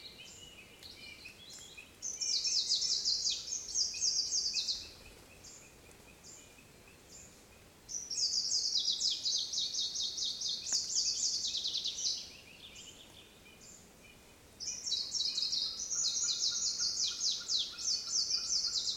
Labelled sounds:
Greenish Warbler (Phylloscopus trochiloides)
- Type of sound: song